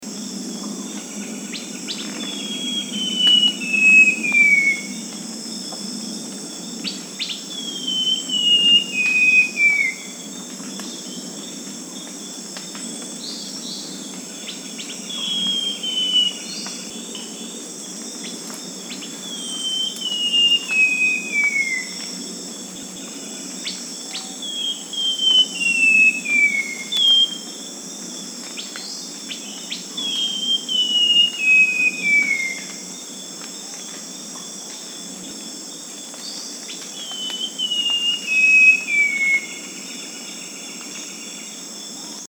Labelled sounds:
Moustached Babbler (Malacopteron magnirostre)
- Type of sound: call, song
- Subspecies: magnirostre
- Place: Johor, Panti Forest Reserve, Bunker Trail, c.1km, Malaysia
- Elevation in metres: 30
- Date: 2012-12-03 08:40
- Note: Natural song - same bird as XC114405